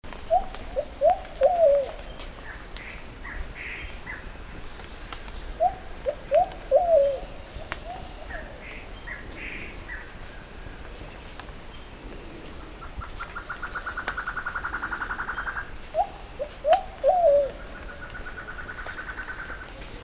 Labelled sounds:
Plumbeous Pigeon (Patagioenas plumbea)
- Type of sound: song
- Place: Trairão, Para, Brazil
- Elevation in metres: 110
- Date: 2013-09-26 10:30